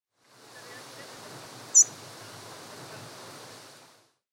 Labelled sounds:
Dunnock (Prunella modularis)
- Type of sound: call
- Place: Björn, Uppland, Sweden
- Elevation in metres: 0
- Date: 2011-09-11 13:00